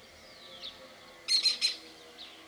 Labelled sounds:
Lesser Kestrel (Falco naumanni)
- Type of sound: call, flight call
- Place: Tierra de Campos (near Vidayanes), Zamora, Castile and León, Spain
- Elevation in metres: 700
- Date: 2024-03-15 10:00